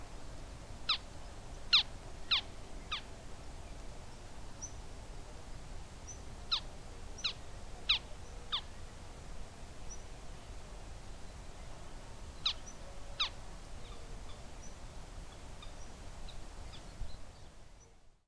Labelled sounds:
Montagu's Harrier (Circus pygargus)
- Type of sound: flight call
- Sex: male
- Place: Arrondissement de Poitiers (near Vouneuil-sur-Vienne), Vienne, Nouvelle-Aquitaine, France
- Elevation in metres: 130
- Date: 2021-06-10 10:00
- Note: Over a heathland with several nests (Montagus's and Hen harriers)